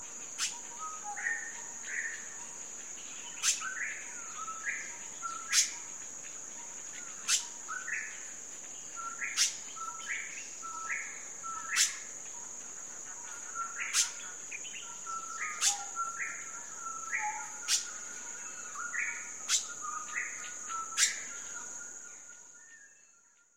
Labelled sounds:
Crested Malimbe (Malimbus malimbicus)
- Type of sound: call
- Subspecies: nigrifrons
- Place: Forêt classée du Mont Tonkoui, Man, Montagnes District, Ivory Coast
- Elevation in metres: 1100
- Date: 2020-01-10 10:00
- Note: Same birds as in XC519017